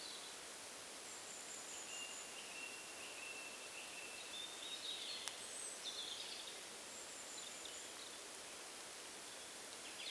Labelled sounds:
Northern Goshawk (Accipiter gentilis)
- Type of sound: song